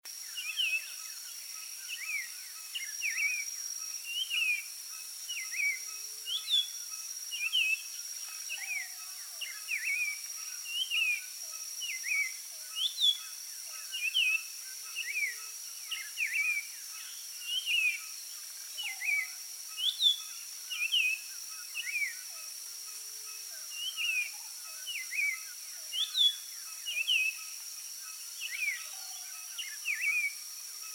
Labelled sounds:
Buff-throated Saltator (Saltator maximus)
- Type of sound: song
- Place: Noaya, Madre de Dios, Peru
- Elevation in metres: 280
- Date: 2005-11-19 16:30